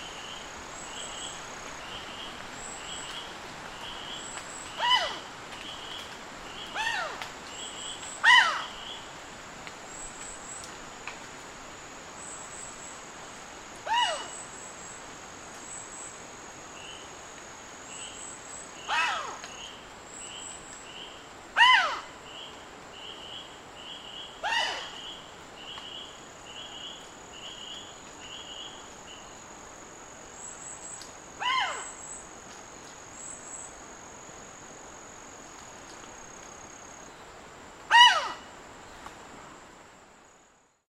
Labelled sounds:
Guianan Cock-of-the-rock (Rupicola rupicola)